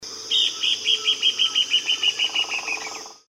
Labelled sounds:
Narrow-billed Woodcreeper (Lepidocolaptes angustirostris)
- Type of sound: song
- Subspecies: angustirostris
- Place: Aquidauana, MS. Road to Barra Mansa, Brazil
- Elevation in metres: 174
- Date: 2000-01-12 06:21
- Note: Road to Barra Mansa. Open area with bushes and scrub